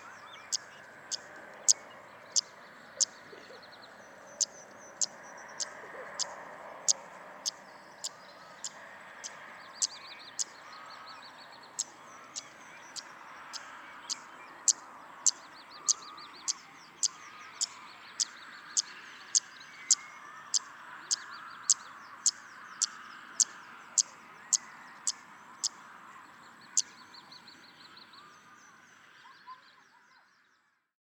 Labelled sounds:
Madagascar Cisticola (Cisticola cherina)
- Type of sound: song